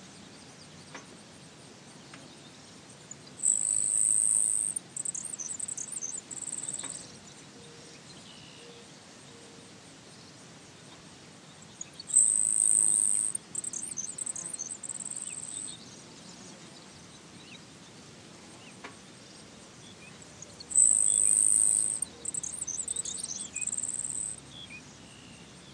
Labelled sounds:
Grasshopper Sparrow (Ammodramus savannarum)
- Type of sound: song